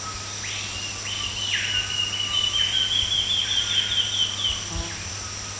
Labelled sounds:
Olivaceous Woodcreeper (Sittasomus griseicapillus)
- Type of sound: song
- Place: Cocha Cashu Biological Station, Manu National Park, Peru
- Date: 2001-08-22
- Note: one burst of song. Habitat: Evergreen lowland forest, Flood plain forest. Ref: CC3B250